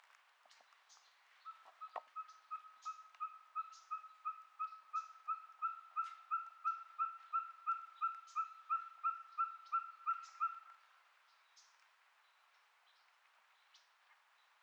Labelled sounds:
Ferruginous Pygmy Owl (Glaucidium brasilianum)
- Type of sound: call
- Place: Buenavista de Cuéllar, Buenavista de Cuéllar, Guerrero, Mexico
- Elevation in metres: 1300
- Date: 2019-12-25 08:30
- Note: tascam DR-100mk3